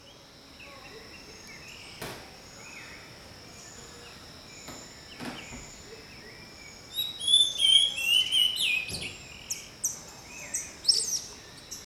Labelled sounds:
Blue-black Grosbeak (Cyanoloxia cyanoides)
- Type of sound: song
- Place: Parque Nacional Cerro Azul Meámbar, Honduras
- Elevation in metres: 1189
- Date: 2012-06-14